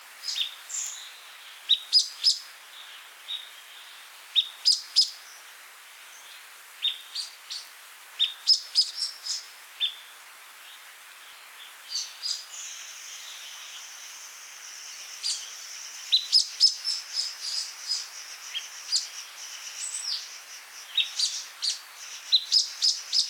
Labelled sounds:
Bar-throated Minla (Actinodura strigula)
- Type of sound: call
- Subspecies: strigula
- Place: between Ulleri and Ghorepani, western region, Nepal
- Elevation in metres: 2105
- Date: 1987-01-07 15:00
- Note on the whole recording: calls of flock